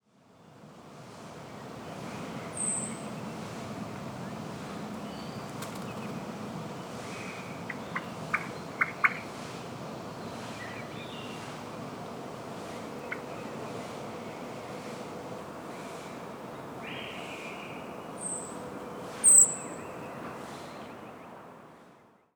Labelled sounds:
Pale Thrush (Turdus pallidus)
- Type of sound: call
- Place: Tianlin Community, Shanghai, China
- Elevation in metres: 10
- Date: 2023-03-11 05:52